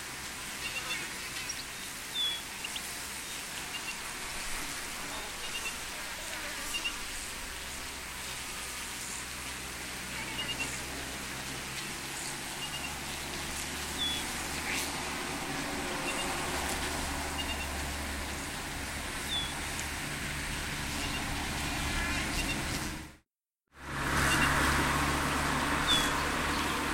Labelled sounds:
Corsican Finch (Carduelis corsicana)
- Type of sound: call